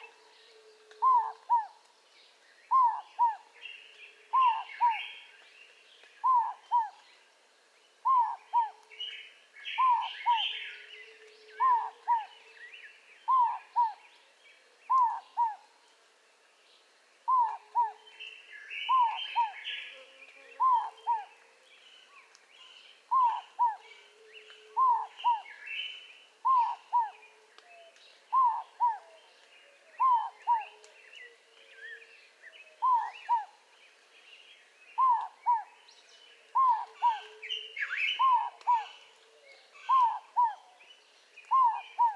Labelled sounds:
Inca Dove (Columbina inca)
- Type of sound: song